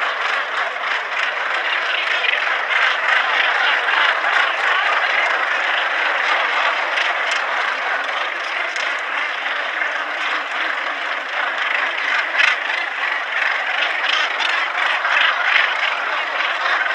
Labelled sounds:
Northern Gannet (Morus bassanus)
- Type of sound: call